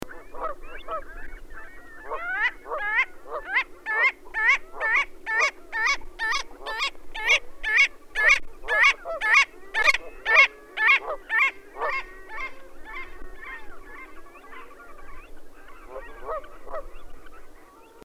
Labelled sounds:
Marbled Godwit (Limosa fedoa)
- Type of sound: flight call
- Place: Quill Lakes, Road 640, SK, Canada
- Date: 2013-05-16 15:13